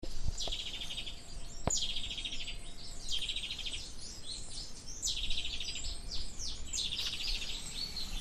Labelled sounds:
Mountain Wren (Troglodytes solstitialis)
- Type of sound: call
- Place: road to Balsas just above Leimebamba, Amazonas, Peru
- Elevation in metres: 2800
- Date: 2013-06-15 08:00